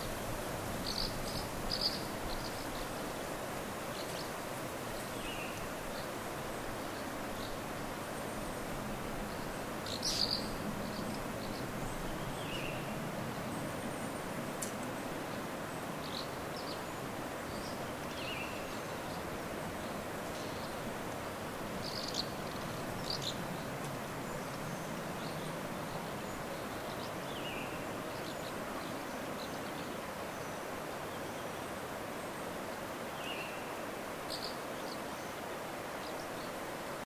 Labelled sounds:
Asian House Martin (Delichon dasypus)
- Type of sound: flight call